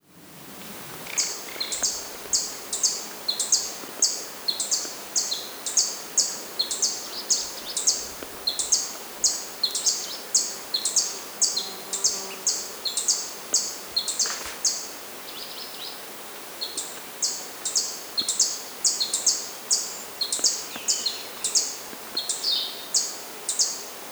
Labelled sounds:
Mexican Violetear (Colibri thalassinus)
- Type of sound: song
- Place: Omiltemi, Chilpancingo de los Bravo, Guerrero, Mexico
- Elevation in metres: 2200
- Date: 2023-01-11 09:45